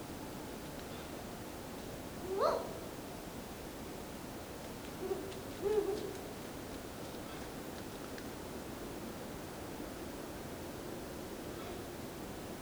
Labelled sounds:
Ural Owl (Strix uralensis)
- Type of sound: male song(compound hooting), female soliciting call, male”hohohoho”
- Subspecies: japonica
- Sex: female, male
- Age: adult
- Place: Suburbs of Sapporo, Hokkaido, Japan
- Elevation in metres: 20
- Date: 2016-04-25 21:10
- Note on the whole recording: After an atypical male song (start with u-won 0:01), typical songs (start with ho-o 0:13, 0:27, ho-ho0:43), female soliciting calls(0:07-), then male hohohoho calls(1:04-) lasted. Recorded next to the nest. No modified